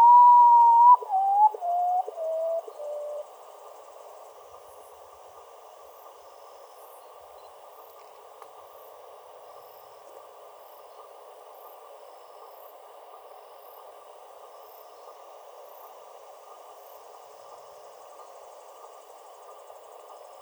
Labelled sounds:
Common Potoo (Nyctibius griseus)
- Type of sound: song